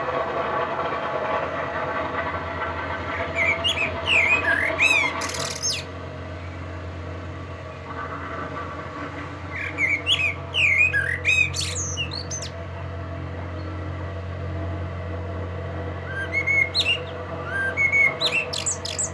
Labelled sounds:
Common Blackbird (Turdus merula)
- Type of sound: song